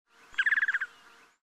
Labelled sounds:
Bare-eyed Thrush (Turdus tephronotus)
- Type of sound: call
- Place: Negele - Yabello road, Ethiopia
- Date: 2015-12-14 15:30